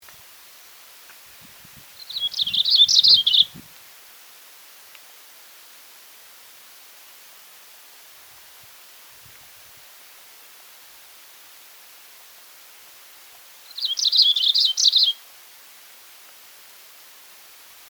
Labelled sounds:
Black-throated Grey Warbler (Setophaga nigrescens)
- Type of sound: song, alternate song
- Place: Lincoln County, Nevada, United States
- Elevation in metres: 1900
- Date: 2018-06-09 08:00